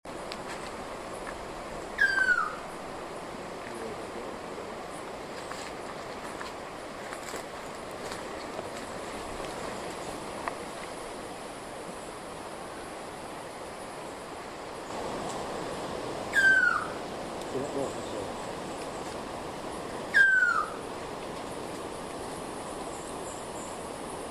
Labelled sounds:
Red-breasted Coua (Coua serriana)
- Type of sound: call
- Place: Chez Aroll, Masoala NP, Madagascar
- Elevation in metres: 200
- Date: 2013-11-09 10:00